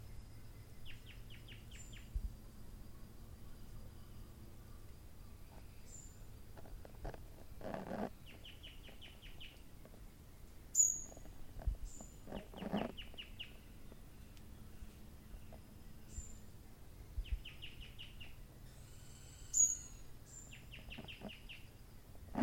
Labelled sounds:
Rufous-margined Antwren (Herpsilochmus rufimarginatus)
- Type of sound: call
- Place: Poços de Caldas, Minas Gerais, Brazil
- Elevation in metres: 1100
- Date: 2013-02-13 18:30